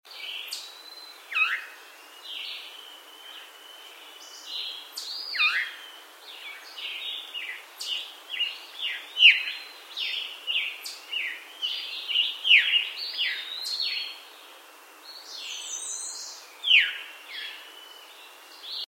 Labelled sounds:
Veery (Catharus fuscescens)
- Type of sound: call
- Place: Stokes State Forest, NJ, United States
- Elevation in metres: 500
- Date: 2008-05-25